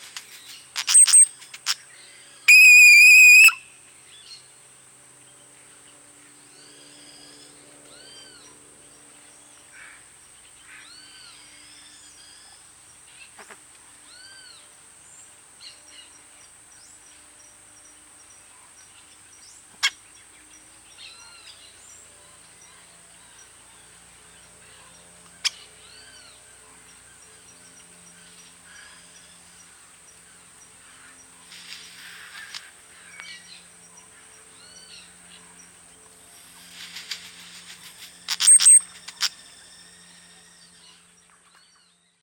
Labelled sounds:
Giant Cowbird (Molothrus oryzivorus)